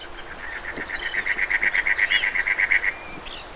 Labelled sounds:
Cactus Wren (Campylorhynchus brunneicapillus)
- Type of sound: song
- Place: Laguna Atascosa, TX, United States
- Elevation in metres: 0
- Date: 2000-06-11 10:00
- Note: ID certainty 100%. (Archiv. tape 105 side B track 35 seq. A)